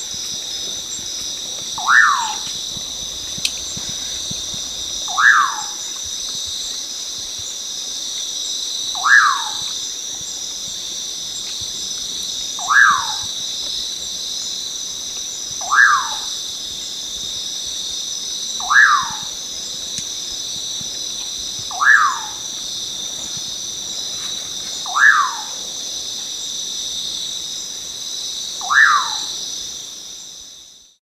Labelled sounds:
Pauraque (Nyctidromus albicollis)